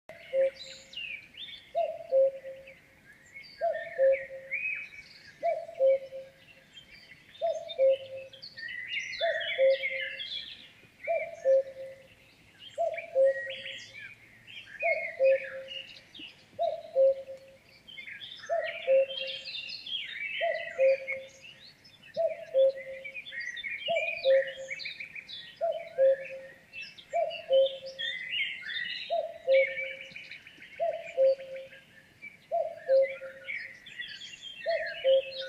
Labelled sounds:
Common Cuckoo (Cuculus canorus)
- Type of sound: song
- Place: Oder-Spree (near Storkow (Mark)), Brandenburg, Germany
- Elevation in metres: 30
- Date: 2015-05-03 04:50